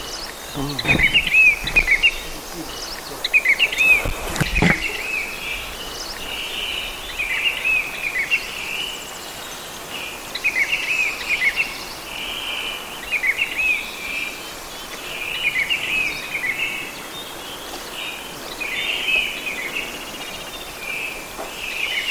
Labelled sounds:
Collared Grosbeak (Mycerobas affinis)
- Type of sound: call
- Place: Mengbi Shan, Maerkang-Balangshan highway, Sichuan, China
- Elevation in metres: 4100
- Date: 2015-06-04 09:00